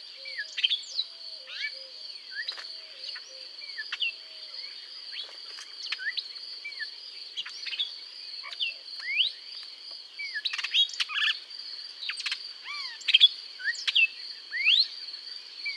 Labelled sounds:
Hooded Oriole (Icterus cucullatus)